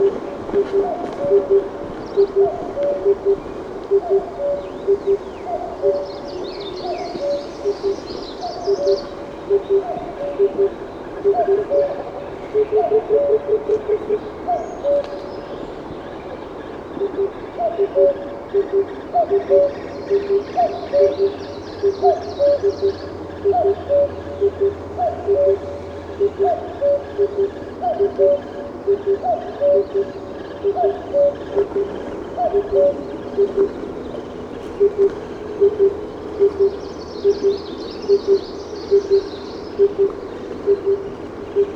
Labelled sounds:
Oriental Cuckoo (Cuculus optatus)
- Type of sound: song
- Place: Bol'shaya Rechka, Irkutsky District, Irkutskaya oblast', Russian Federation
- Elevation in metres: 460
- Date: 2019-06-18 11:00
- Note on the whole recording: both cuckoo species !